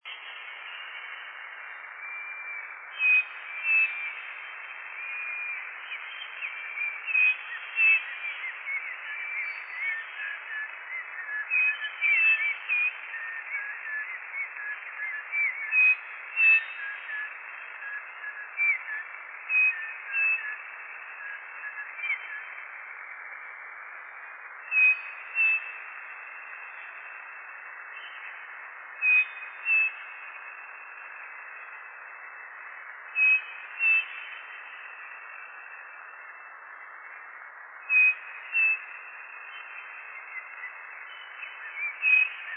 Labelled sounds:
Striped Cuckoo (Tapera naevia)
- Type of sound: song
- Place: Bocas de Anamichu, Planadas, Tolima, Colombia
- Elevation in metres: 1100
- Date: 2008-06-08 06:30